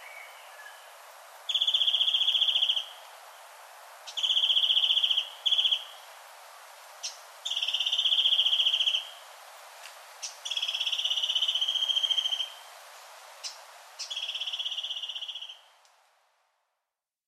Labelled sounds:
Trilling Gnatwren (Ramphocaenus melanurus)
- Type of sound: song